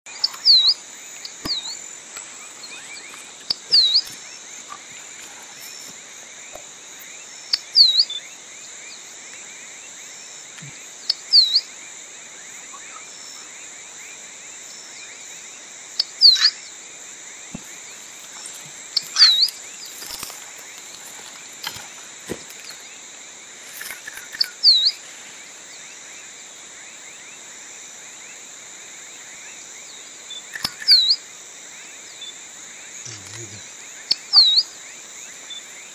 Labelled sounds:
Spot-tailed Nightjar (Hydropsalis maculicaudus)
- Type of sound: song
- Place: Fundação Bradesco, Formoso do Araguaia, Tocantins, Brazil
- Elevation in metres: 200
- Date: 2018-10-26 20:29